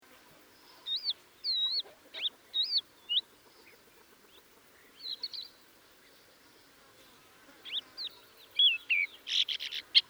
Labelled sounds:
Crested Lark (Galerida cristata)
- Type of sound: song
- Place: Lesbos Prefecture (near Mithymna), North Aegean, Egeo, Greece
- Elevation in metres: 30
- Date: 2014-05-10 14:00